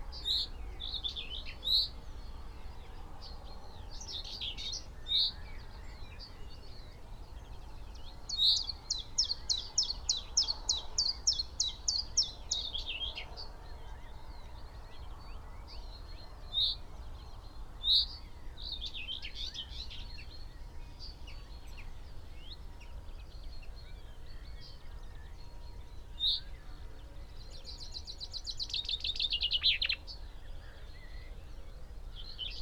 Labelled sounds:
Common Chiffchaff (Phylloscopus collybita)